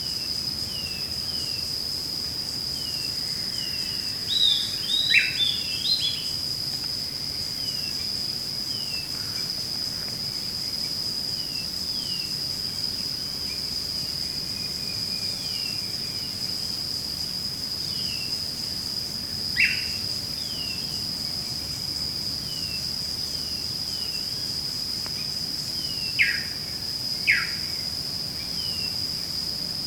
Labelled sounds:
Southern Antpipit (Corythopis delalandi)
- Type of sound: song